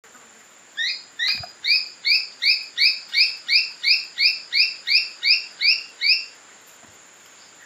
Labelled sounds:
Stripe-necked Tody-Tyrant (Hemitriccus striaticollis)
- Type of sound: song
- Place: Varjão, Goiás, Brazil
- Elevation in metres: 600
- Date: 2018-01-03 11:05